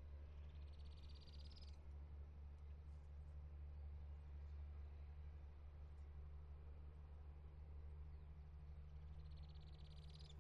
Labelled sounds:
Black-throated Thistletail (Asthenes harterti)
- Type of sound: song